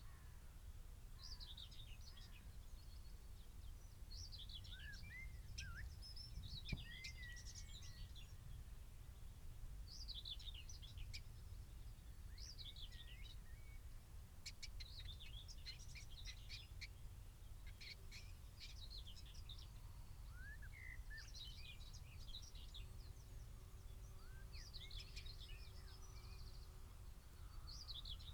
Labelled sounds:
Common Whitethroat (Curruca communis)
- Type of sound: song